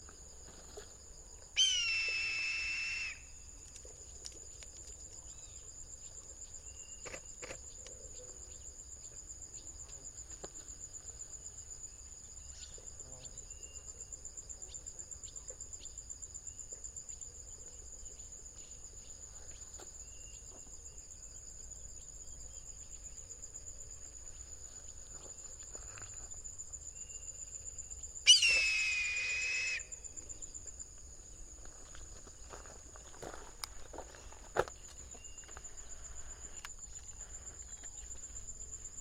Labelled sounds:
Red-tailed Hawk (Buteo jamaicensis)
- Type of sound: song
- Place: Presa de los carros, Chietla, Puebla, Mexico
- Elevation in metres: 1100
- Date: 2016-07-13 19:30